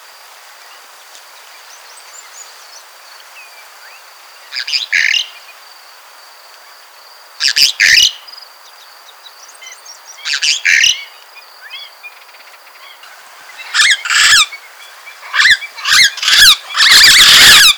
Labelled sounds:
Long-tailed Glossy Starling (Lamprotornis caudatus)
- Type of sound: song
- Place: Ille de Jata, Guinea-Bissau
- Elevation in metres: 0
- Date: 2020-01-18 07:27
- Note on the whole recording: about 6 birds present